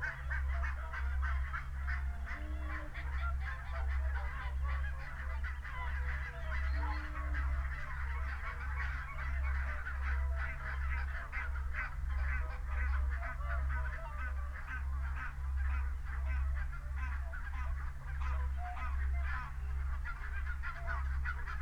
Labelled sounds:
Barnacle Goose (Branta leucopsis)